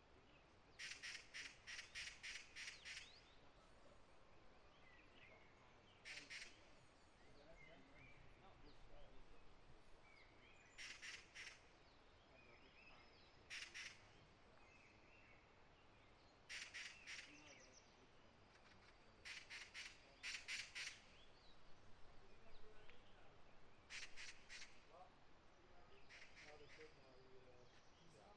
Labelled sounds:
Black-rumped Magpie (Pica bottanensis)
- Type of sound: call